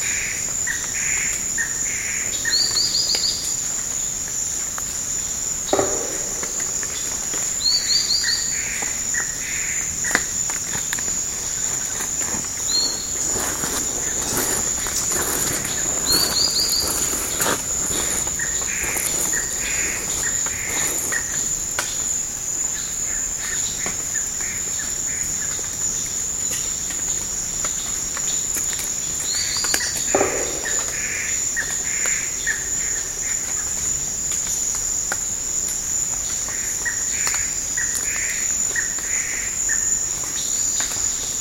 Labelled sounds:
White-lored Tyrannulet (Ornithion inerme)
- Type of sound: song